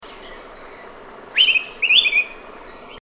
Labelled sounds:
Araripe Manakin (Antilophia bokermanni)
- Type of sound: canto
- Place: Arajara Park, Barbalha-CE, Ceará, Brazil
- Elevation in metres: 750
- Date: 2016-02-05 14:45
- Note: remarks:Macho adulto; habitat:Mata ciliar de encosta; recorder:Sony PCM-M10; microphone:Sennheiser ME-066; volume setting:6.; weather:Ensolarado